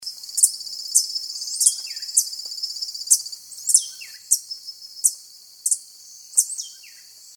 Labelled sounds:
White-tipped Sicklebill (Eutoxeres aquila)
- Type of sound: song
- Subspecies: heterurus
- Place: Buenaventura Reserve, El Oro, Ecuador
- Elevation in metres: 900
- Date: 2002-01-02 08:00